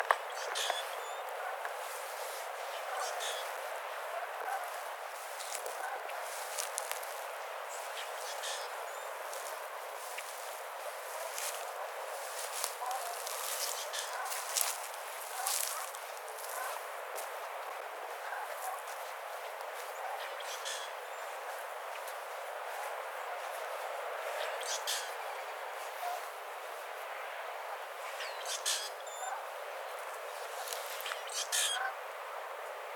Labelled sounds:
Common Grackle (Quiscalus quiscula)
- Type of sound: call
- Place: Sandy Hook, Monmouth Co., NJ, United States
- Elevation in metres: 0
- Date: 2021-03-12 07:30